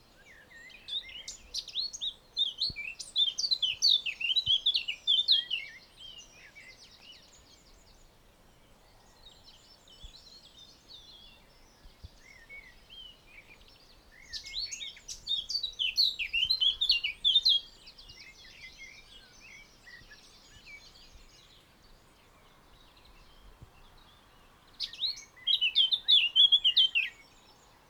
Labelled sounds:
Eurasian Blackcap (Sylvia atricapilla)
- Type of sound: song